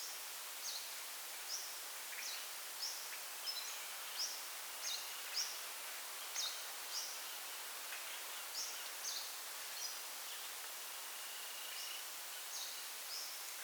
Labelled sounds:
White-tailed Crested Flycatcher (Elminia albonotata)
- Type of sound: call
- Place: Dibililo camp, Mafwemiro forest, Mpwapwa, Dodoma Region, Tanzania
- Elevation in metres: 1972
- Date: 2019-06-07 07:51